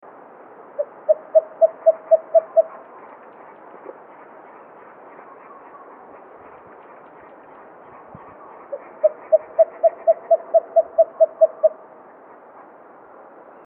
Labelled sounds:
Malagasy Coucal (Centropus toulou)
- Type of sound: call
- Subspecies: toulou
- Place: Ampijoroa Station, Ankarafonsika NP, Mahajanga Prov., Madagascar
- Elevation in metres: 120
- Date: 2010-11-22 11:44